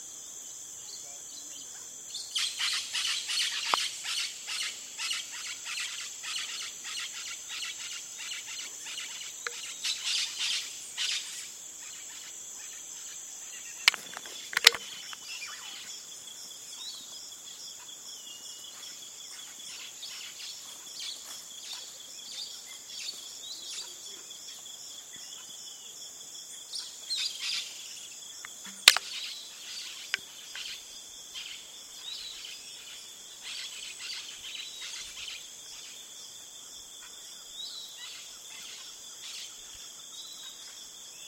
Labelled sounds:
Blue-headed Parrot (Pionus menstruus)
- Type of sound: flight call
- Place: Vegachí, Antioquia, Colombia
- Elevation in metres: 900
- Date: 2016-03-07 10:00
- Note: A flock was detected on forest edge, flying over the canopy of foothill forest. Recording distance was aprox 15 meters